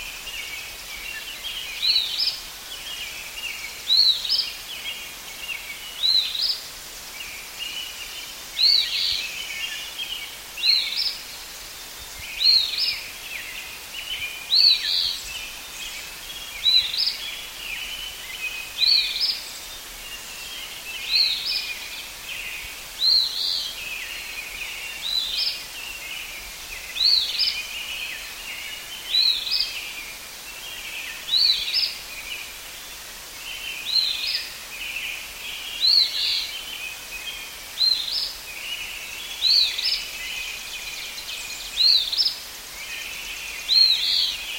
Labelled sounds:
Eastern Phoebe (Sayornis phoebe)
- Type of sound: song
- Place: Curtis S. Read Scout Reservation, Brant Lake, New York, United States
- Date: 2015-05-16 05:05